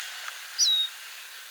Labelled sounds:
Lesser Goldfinch (Spinus psaltria)
- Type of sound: flight call
- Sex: male
- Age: adult
- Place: Tláhuac (near Ciudad de México), Ciudad de México, Mexico
- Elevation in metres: 2200
- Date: 2020-07-13 07:30